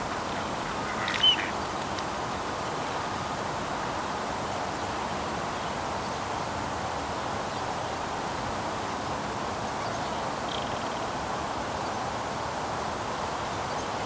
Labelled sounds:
Mallard (Anas platyrhynchos)
- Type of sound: call, duet
- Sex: female, male
- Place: Rahway River Park (near Rahway), Union County, New Jersey, United States
- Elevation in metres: 0
- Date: 2021-02-23 01:00
- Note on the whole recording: Fresh Water Pond